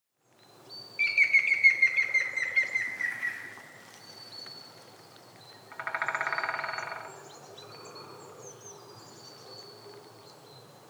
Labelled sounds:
Grey-headed Woodpecker (Picus canus)
- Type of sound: song
- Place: Sweden Gysinge area, Sweden
- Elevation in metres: 50
- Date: 2012-03-10 06:45